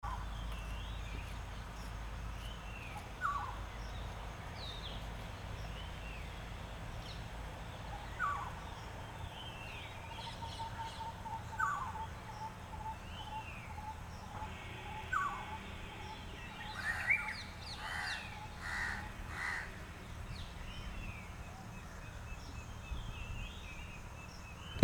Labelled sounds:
Black-hooded Oriole (Oriolus xanthornus)
- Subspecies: maderaspatanus
- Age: adult
- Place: Rajma, Balaghat, Madhya Pradesh, India
- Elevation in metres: 550
- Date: 2019-06-24 08:00